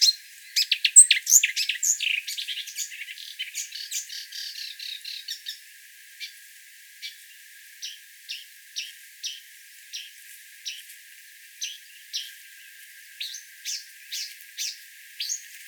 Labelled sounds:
Marsh Warbler (Acrocephalus palustris)